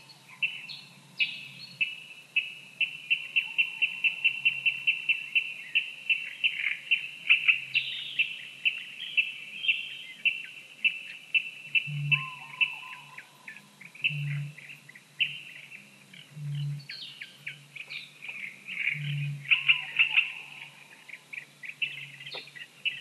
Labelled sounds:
Water Rail (Rallus aquaticus)
- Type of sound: song